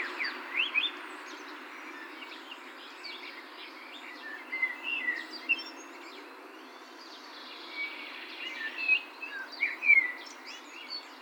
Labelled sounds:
Common Blackbird (Turdus merula)